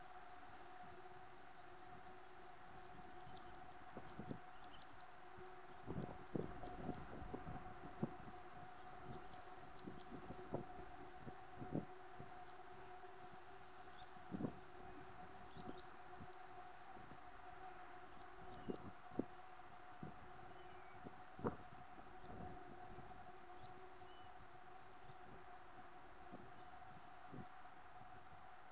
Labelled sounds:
Meadow Pipit (Anthus pratensis)
- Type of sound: flight call
- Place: Tacumshin Lake (East End), County Wexford, Ireland
- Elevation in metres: 0
- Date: 2023-11-26 07:00